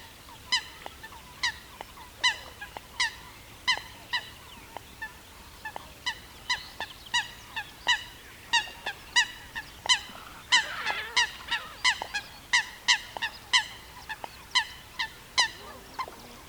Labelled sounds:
Eurasian Coot (Fulica atra)